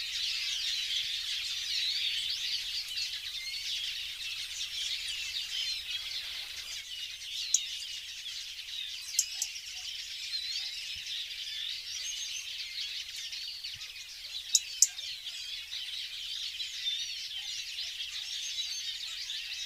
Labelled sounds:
Common Linnet (Linaria cannabina)